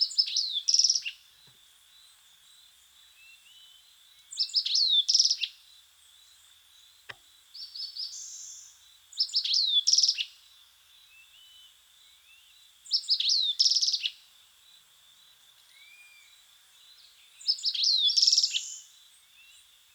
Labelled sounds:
Yellow-eyed Junco (Junco phaeonotus)